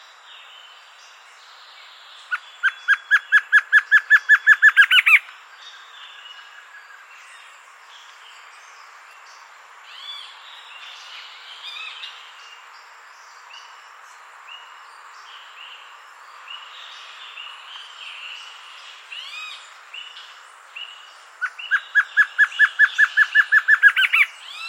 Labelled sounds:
Black-crested Antshrike (Sakesphorus canadensis)
- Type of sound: song
- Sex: female
- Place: Isla Salamanca NNP, Sitionuevo, Magdalena, Colombia
- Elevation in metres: 0
- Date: 2016-12-10 08:30